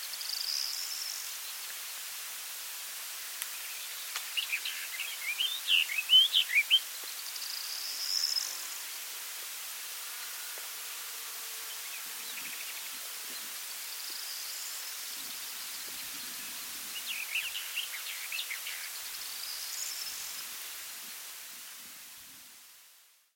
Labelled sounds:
Western Orphean Warbler (Curruca hortensis)